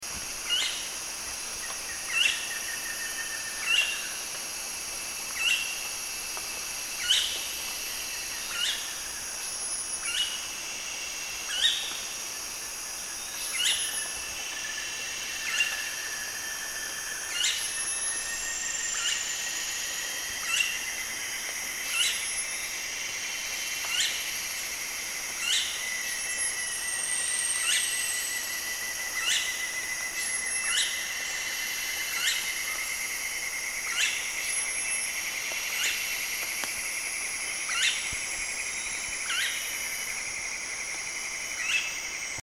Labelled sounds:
Checker-throated Woodpecker (Chrysophlegma mentale)
- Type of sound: call
- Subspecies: humii
- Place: Pahang; Deerland, Malaysia
- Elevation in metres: 40
- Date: 2009-11-14 07:20